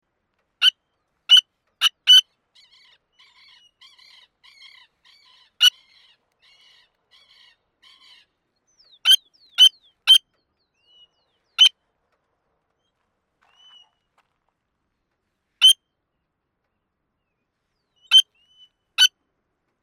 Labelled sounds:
Magellanic Oystercatcher (Haematopus leucopodus)
- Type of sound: call
- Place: PN Torres del Paine, XII Region, Chile
- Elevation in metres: 160
- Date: 2012-11-15 06:30